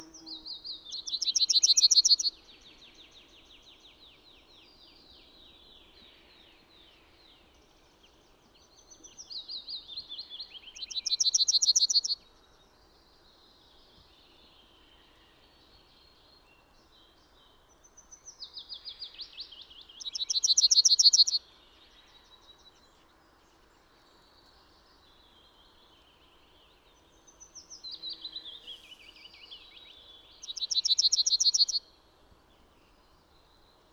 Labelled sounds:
Yellowhammer (Emberiza citrinella)
- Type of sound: song
- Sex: male
- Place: Ekmans, Umeå, Västerbottens län, Sweden
- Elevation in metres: 10
- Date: 2018-05-13 08:00